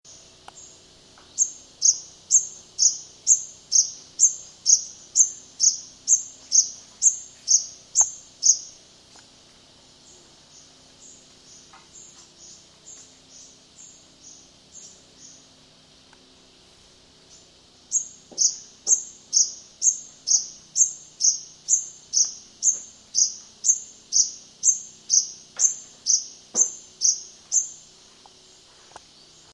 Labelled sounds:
Lovely Sunbird (Aethopyga shelleyi)
- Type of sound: song
- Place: Palawan; St. Paul's Park, Philippines
- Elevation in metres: 10
- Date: 2010-04-20
- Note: Previously published on AVoCet as AV10849. Certainty: 100%. ID determined by: not specifically indicated; recordist normally sees birds recorded and indicates if any question. GPS: estimate from Google Earth